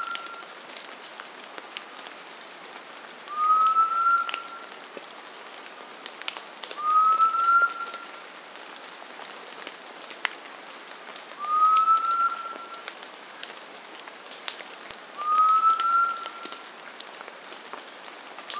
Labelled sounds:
White-necklaced Partridge (Arborophila gingica)
- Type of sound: call